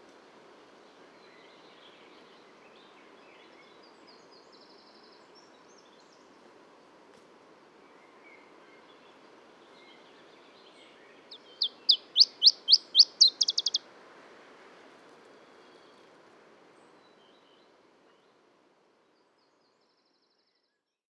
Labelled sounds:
Iberian Chiffchaff (Phylloscopus ibericus)
- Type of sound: song